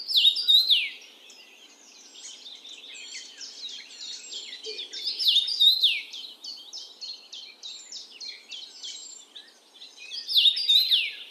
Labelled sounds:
Common Rosefinch (Carpodacus erythrinus)
- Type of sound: song